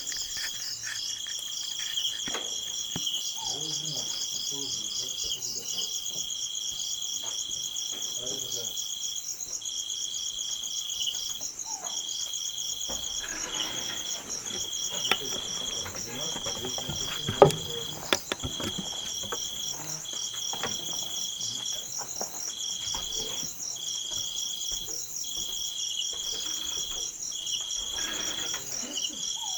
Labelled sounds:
Collared Scops Owl (Otus lettia)
- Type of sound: song